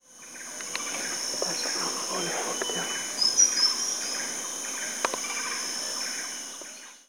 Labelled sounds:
Chestnut-naped Forktail (Enicurus ruficapillus)
- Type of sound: call
- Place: Seribu Riam, Murung Raya, Central Kalimantan, Indonesia
- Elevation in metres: 850
- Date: 2014-04-16 17:00